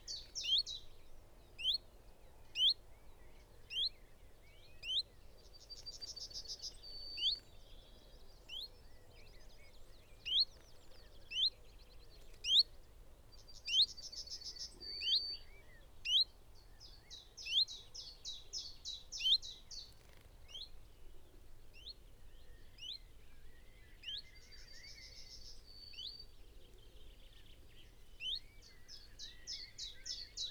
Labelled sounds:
Common Chiffchaff (Phylloscopus collybita)